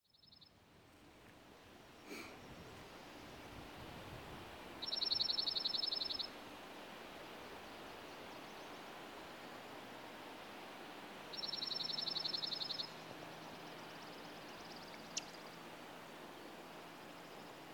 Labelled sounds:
Dark-eyed Junco (Junco hyemalis)
- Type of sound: song
- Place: Little River Road, East Of Line Lot Road, Canada
- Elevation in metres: 20
- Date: 2020-06-12 07:31